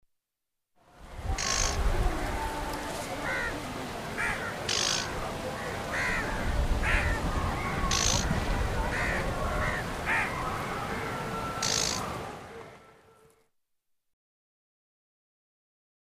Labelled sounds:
Blyth's Reed Warbler (Acrocephalus dumetorum)
- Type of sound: birds
- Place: Near Kappil lagoon, Kappil, Kerala 2 alarm call, alarm calls of, India
- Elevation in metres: 3
- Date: 2006-02-05 10:00